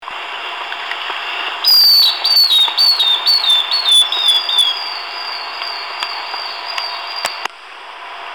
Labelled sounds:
Long-tailed Broadbill (Psarisomus dalhousiae)
- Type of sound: call
- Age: adult
- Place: Tanai (near Shin Lon Ga), Myitkyina, Kachin, Myanmar
- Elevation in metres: 220
- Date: 2010-05-30 10:30